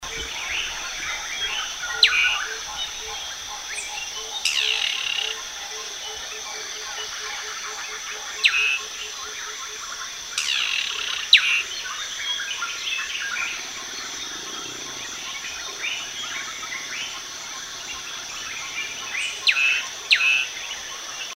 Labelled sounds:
Red-eyed Puffback (Dryoscopus senegalensis)
- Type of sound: call
- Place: Road from Nyasoso to Tombel, Cameroon
- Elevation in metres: 700
- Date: 2012-04-01
- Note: Bird calling in secondary forest and mixed farmbush